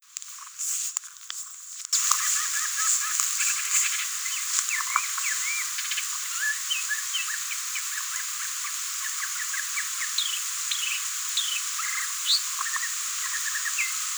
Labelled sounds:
Northern Mockingbird (Mimus polyglottos)
- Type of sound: song
- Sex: male
- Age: adult
- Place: Watkins Lake State Park, Norvell Township (near Norvell), Jackson County, Michigan, United States
- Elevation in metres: 300
- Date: 2022-03-05 11:56
- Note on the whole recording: Recorded with Samsung S20 phone using Merlin app. Low frequency sounds (<2K) filtered with Raven, amplified with Audacity